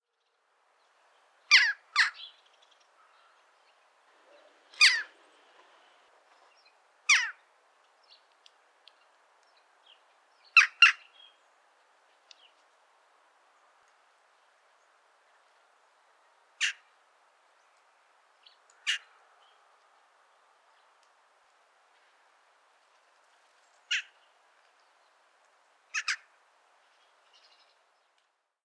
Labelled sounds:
Western Jackdaw (Coloeus monedula)
- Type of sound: call
- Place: Tartu, Tartu City, Tartu maakond, Estonia
- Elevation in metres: 60
- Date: 2022-01-10 10:00
- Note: Selection of kjak calls. Intervals shortened. HPF NR